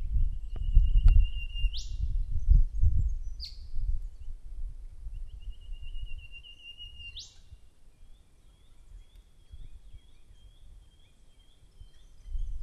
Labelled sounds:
Australian Golden Whistler (Pachycephala pectoralis)
- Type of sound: song